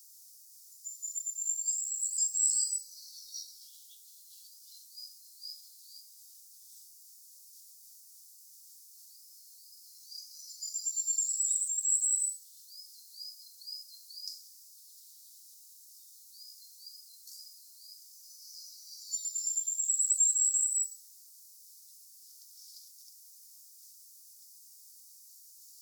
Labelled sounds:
Common Firecrest (Regulus ignicapilla)
- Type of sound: song